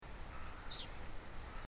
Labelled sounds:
Common Reed Bunting (Emberiza schoeniclus)
- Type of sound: call
- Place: Rutland, England, United Kingdom
- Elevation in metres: 120
- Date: 2022-11-25 09:00